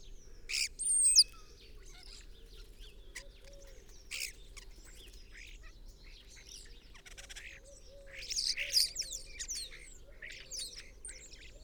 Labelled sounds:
Common Starling (Sturnus vulgaris)
- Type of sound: call